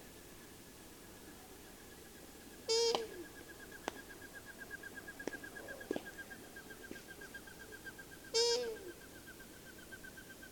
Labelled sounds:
Long-eared Owl (Asio otus)